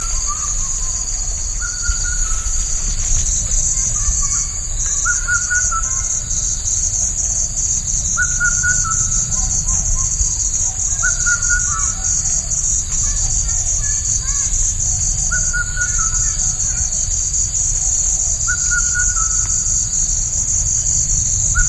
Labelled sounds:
Indian Cuckoo (Cuculus micropterus)
- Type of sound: song
- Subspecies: concretus
- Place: Rawa Danau, Padarincang, Serang, Banten, Indonesia
- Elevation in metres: 90
- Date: 1988-09-23 17:34